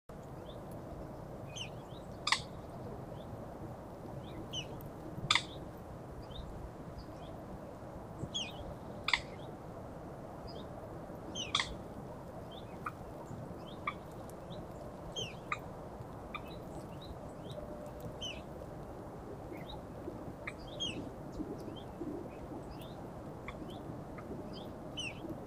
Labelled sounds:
Common Moorhen (Gallinula chloropus)
- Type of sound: call
- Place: Dahme-Spreewald (near Heidesee), Brandenburg, Germany
- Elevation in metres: 40
- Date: 2015-08-17 07:20